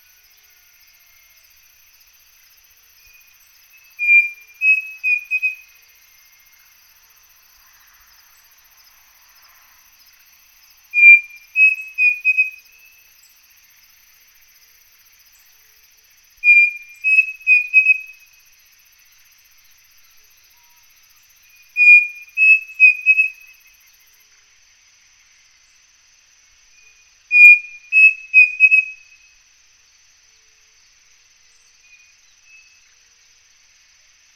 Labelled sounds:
Pavonine Cuckoo (Dromococcyx pavoninus)
- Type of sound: song